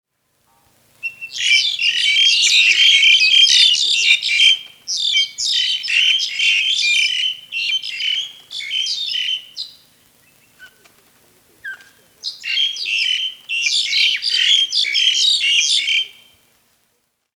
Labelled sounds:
Black-collared Starling (Gracupica nigricollis)
- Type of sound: call
- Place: Kaeng Krachan, Thailand
- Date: 2002-02-19